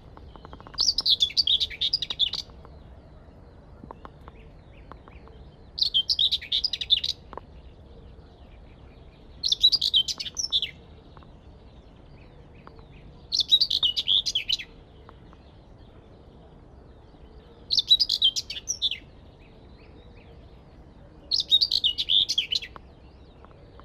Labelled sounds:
Common Whitethroat (Curruca communis)
- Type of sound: song
- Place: Mykolaivs'kyi district, Lviv Oblast, Ukraine
- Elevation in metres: 240
- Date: 2019-05-24 10:30